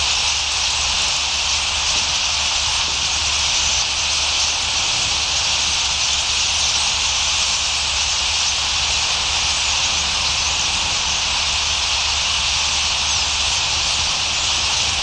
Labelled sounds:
Common Starling (Sturnus vulgaris)
- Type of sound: call